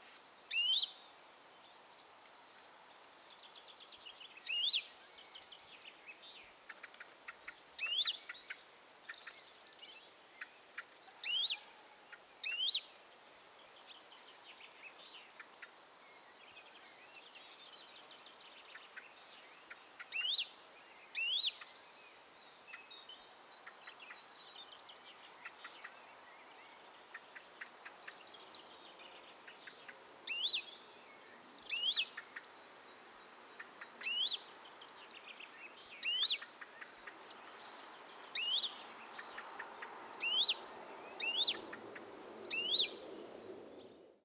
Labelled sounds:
Western Bonelli's Warbler (Phylloscopus bonelli)
- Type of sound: call